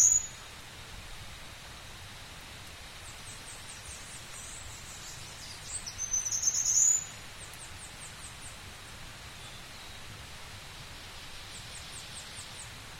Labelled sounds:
Choco Warbler (Myiothlypis chlorophrys)
- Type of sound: song?